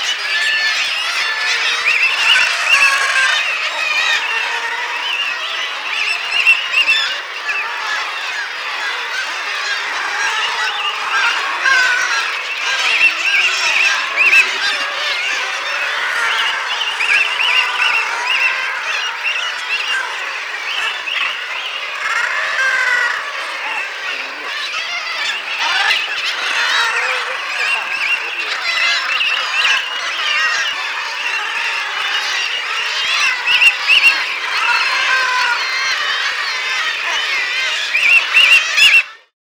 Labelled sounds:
Common Murre (Uria aalge)